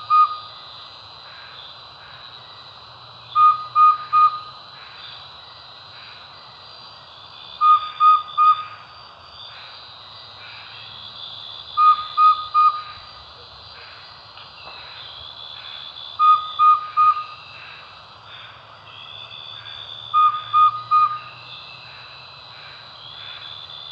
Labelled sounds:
East Brazilian Pygmy Owl (Glaucidium minutissimum)
- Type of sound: song